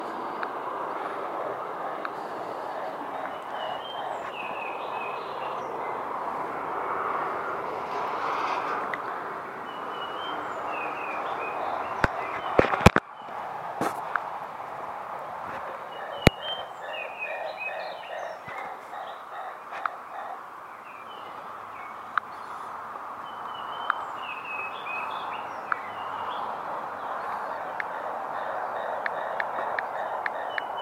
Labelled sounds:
Brown Scrub Robin (Cercotrichas signata)
- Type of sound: song
- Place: Swartbos, Magoebaskloof Hotel, Limpopo, South Africa
- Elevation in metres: 1400
- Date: 2017-10-20 05:00